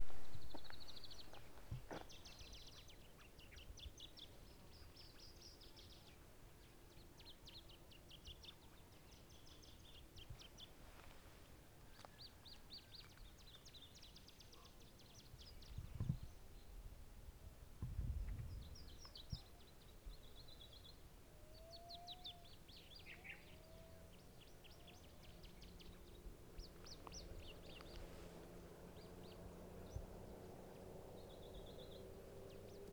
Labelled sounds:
Brown Woodland Warbler (Phylloscopus umbrovirens)
- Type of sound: song
- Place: الصفح, Al Mandaq, Al Bahah Province, Saudi Arabia
- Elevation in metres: 2200
- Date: 2021-09-24 07:00